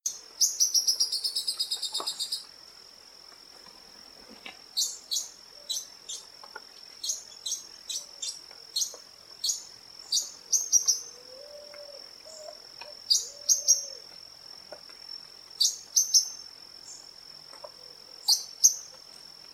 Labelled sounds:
Yellow-lored Tody-Flycatcher (Todirostrum poliocephalum)
- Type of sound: song
- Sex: male
- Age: adult
- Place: Laurentino, Santa Catarina, Brazil
- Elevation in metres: 650
- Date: 2020-03-30 08:30